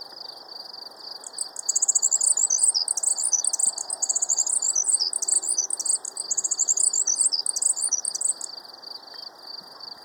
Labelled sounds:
Grasshopper Sparrow (Ammodramus savannarum)
- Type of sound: song
- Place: Crane Wildlife Management Area, Falmouth, Barnstable County, Massachusetts, United States
- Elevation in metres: 20
- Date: 2010-06-25
- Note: This complicated alternate song was repeatedly sung, in shorter or longer versions, by the same individual as XC56893 and XC56894